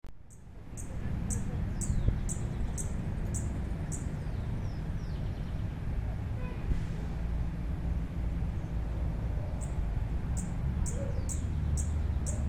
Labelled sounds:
Sparkling Violetear (Colibri coruscans)
- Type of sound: song
- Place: Pasto, Narino, Colombia
- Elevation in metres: 2500
- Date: 2014-01-29 13:00